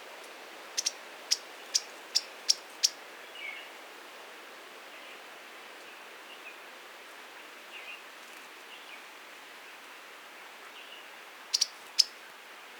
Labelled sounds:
Mauritius Fody (Foudia rubra)
- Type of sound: call